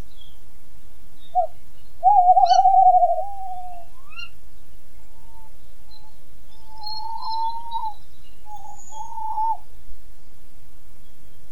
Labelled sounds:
Tawny Owl (Strix aluco)
- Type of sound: call